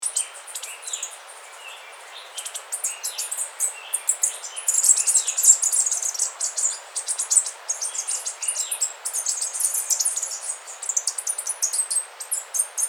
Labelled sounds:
Black-cheeked Warbler (Basileuterus melanogenys)
- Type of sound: song?
- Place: Sendero Los Quetzales, Chiriqui Province, Panama
- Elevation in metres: 2300
- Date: 2009-03-21 16:50